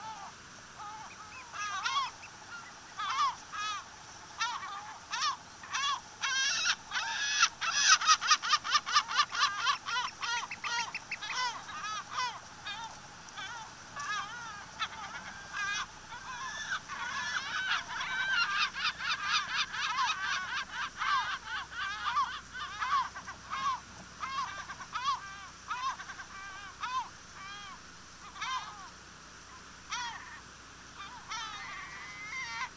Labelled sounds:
Lesser Black-backed Gull (Larus fuscus)
- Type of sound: flight call
- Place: Ballycotton, County Cork, Ireland
- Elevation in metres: 0
- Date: 2022-07-27 07:00